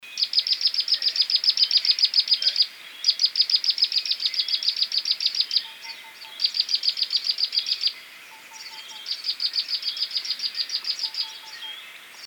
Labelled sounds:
Karoo Prinia (Prinia maculosa)
- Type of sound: song
- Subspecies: maculosa
- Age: adult
- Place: Kirstenbosch Botanical Garden, Cape Town, Western Cape, South Africa
- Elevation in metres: 130
- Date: 2019-10-17 08:54